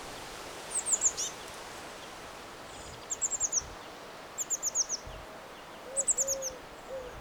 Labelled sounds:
Eurasian Blue Tit (Cyanistes caeruleus)
- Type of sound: call
- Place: Gedser, Danmarksgade, Denmark
- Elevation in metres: 5
- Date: 2016-08-14 08:27